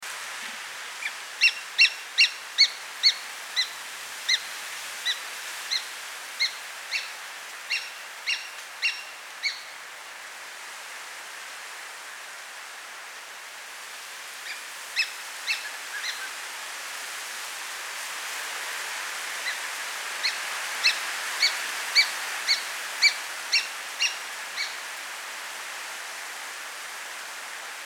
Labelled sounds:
Crowned Hornbill (Lophoceros alboterminatus)
- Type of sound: song
- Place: Bonamanzi Game Park, KwaZulu-Natal, South Africa
- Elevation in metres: 70
- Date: 2019-11-07 12:45